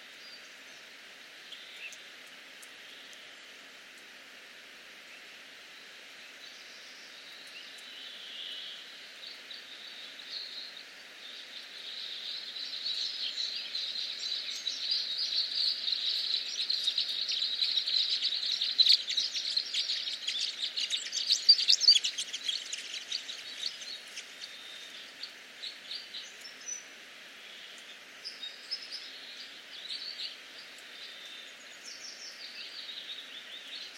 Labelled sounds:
Red Crossbill (Loxia curvirostra)